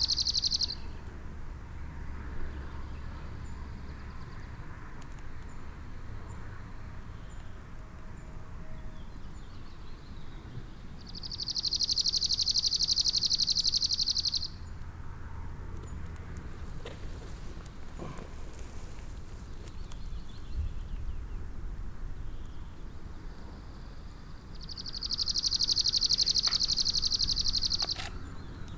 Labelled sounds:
Arctic Warbler (Phylloscopus borealis)
- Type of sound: song